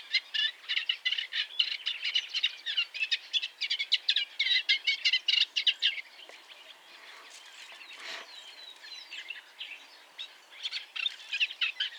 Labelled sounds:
Eurasian Reed Warbler (Acrocephalus scirpaceus)
- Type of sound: song